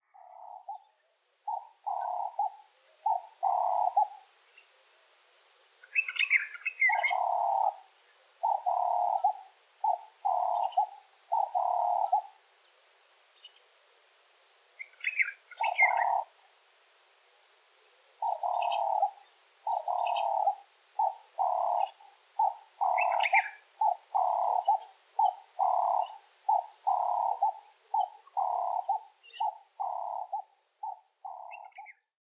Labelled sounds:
Ring-necked Dove (Streptopelia capicola)
- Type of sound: call
- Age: adult
- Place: JB Marks Local Municipality (near Quest Mine), Southern DC, North West, South Africa
- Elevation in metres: 1400
- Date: 2021-06-22 07:00